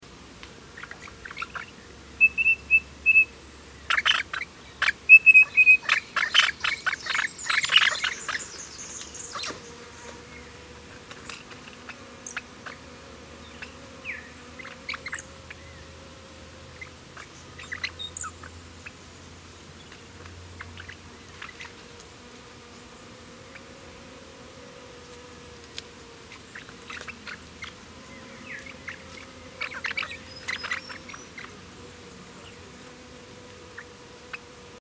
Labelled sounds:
Green Rosella (Platycercus caledonicus)
- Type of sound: call
- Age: adult
- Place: Bakers Beach, Tasmania, Australia
- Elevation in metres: 10
- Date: 2020-06-24 10:30
- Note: foraging birds